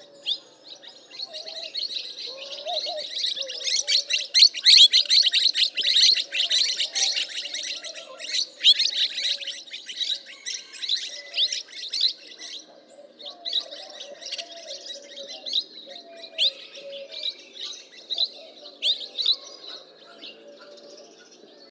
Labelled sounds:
Mexican Parrotlet (Forpus cyanopygius)
- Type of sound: call